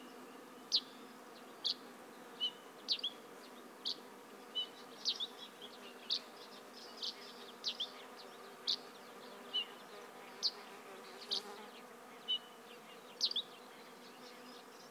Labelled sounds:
Black-headed Bunting (Emberiza melanocephala)
- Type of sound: call
- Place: Bessaparski Hills, Pazardzhik, Bulgaria
- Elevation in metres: 360
- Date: 2022-05-14 10:36